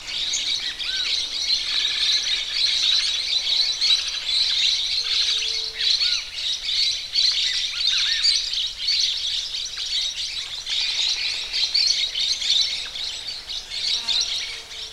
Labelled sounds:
Mexican Parrotlet (Forpus cyanopygius)
- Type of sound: call
- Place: Singayta, San Blas, Nayarit, Mexico
- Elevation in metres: 50
- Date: 2002-03-31 07:00
- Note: ID certainty 100%. (Archiv. tape 144 side B track 19 seq. A)